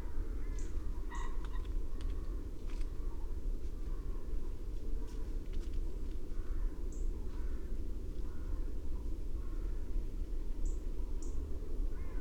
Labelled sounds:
Carrion Crow (Corvus corone)
- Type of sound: call